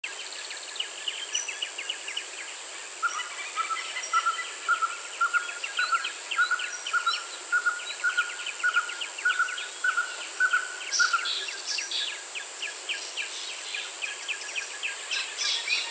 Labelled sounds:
Greater Racket-tailed Drongo (Dicrurus paradiseus)
- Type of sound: song
- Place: Kaeng Krachan National Park, Ban Krang, KM 15-18, Phetchaburi, Thailand
- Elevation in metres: 320
- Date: 2019-01-06 06:30
- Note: Amplified with audacity. Recorded during the dawn chorus